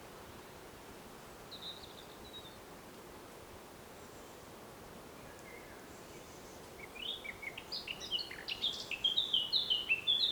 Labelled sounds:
Eurasian Blackcap (Sylvia atricapilla)
- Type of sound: song